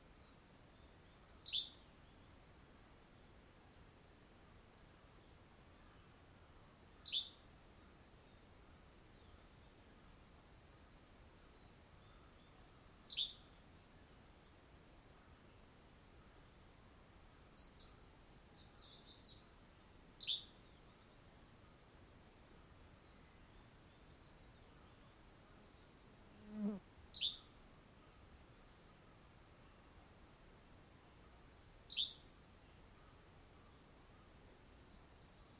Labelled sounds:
Yellow-bellied Flycatcher (Empidonax flaviventris)